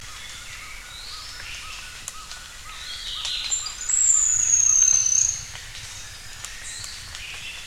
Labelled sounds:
Golden-crowned Spadebill (Platyrinchus coronatus)
- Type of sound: song
- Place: Rio Cristalino Jungle Lodge, Mato Grosso, Brazil
- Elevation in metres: 200
- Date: 2005-07-26 09:00
- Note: ID certainty 100%. (Archiv. tape 375 side B track 32 seq. A)